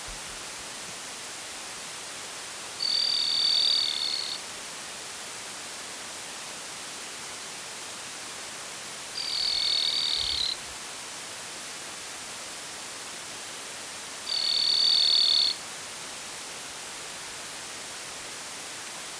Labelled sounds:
Rock Wren (Salpinctes obsoletus)
- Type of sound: song